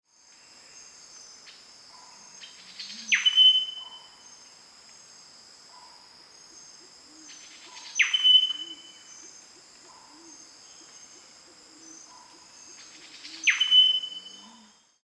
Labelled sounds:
White-bellied Thicket Fantail (Rhipidura leucothorax)
- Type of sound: song
- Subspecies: leucothorax
- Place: Wario-Wogamush Plains, East Sepik Province, Papua New Guinea
- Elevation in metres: 60
- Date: 2011-03-02 08:20